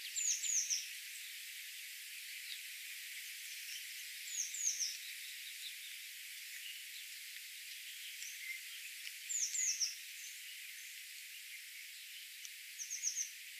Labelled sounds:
Eurasian Blue Tit (Cyanistes caeruleus)